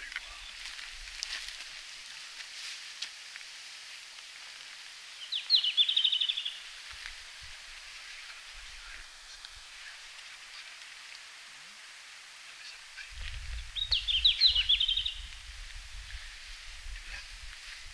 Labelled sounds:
Red-flanked Bluetail (Tarsiger cyanurus)
- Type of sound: song